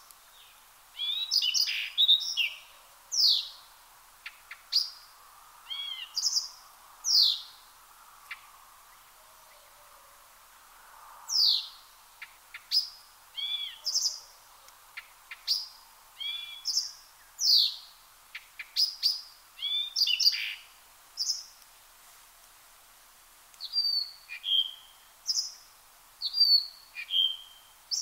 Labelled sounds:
Blyth's Reed Warbler (Acrocephalus dumetorum)